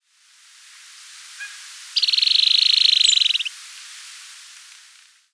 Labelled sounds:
Tufted Tit-Tyrant (Anairetes parulus)
- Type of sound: call
- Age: adult
- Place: Estero Limache, Chile
- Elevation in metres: 50
- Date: 2019-06-22 16:30